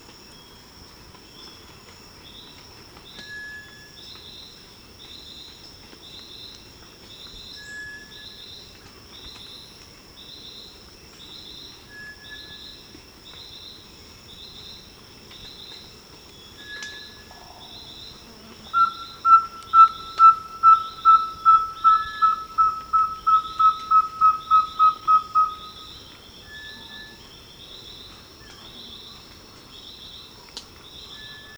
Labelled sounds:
Rusty-belted Tapaculo (Liosceles thoracicus)
- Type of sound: song